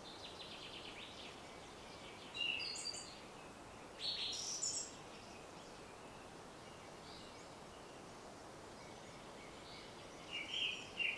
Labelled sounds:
Song Thrush (Turdus philomelos)
- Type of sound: song